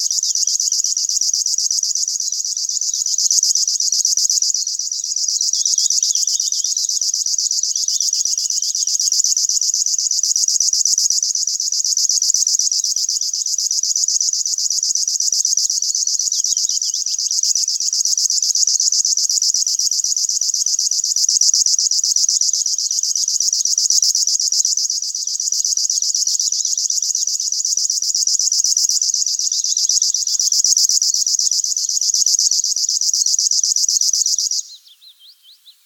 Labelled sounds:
River Warbler (Locustella fluviatilis)
- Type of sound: song